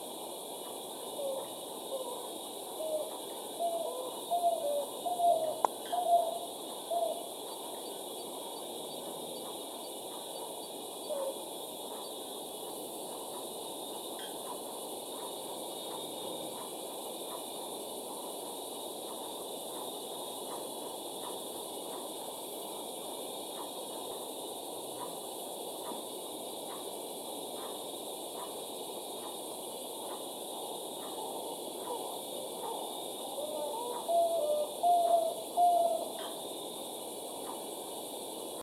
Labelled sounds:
Guadalcanal Owl (Athene granti)
- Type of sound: song